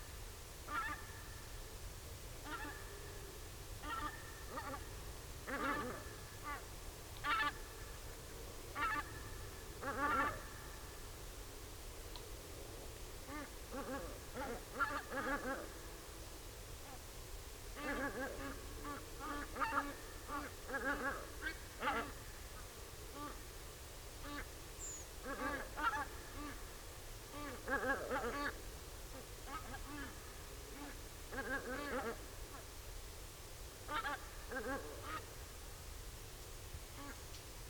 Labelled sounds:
Pink-footed Goose (Anser brachyrhynchus)
- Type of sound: nocturnal flight call